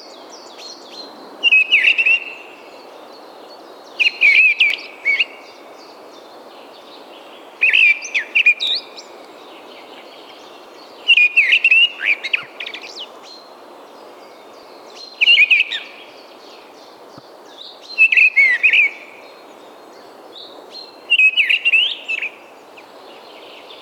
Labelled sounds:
Mistle Thrush (Turdus viscivorus)
- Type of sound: song